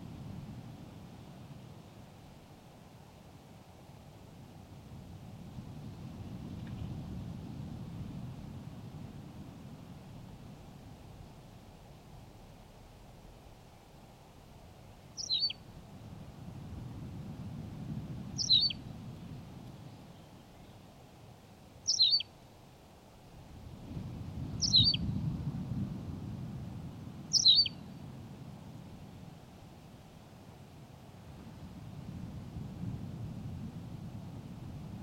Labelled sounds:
Tawny Pipit (Anthus campestris)
- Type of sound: song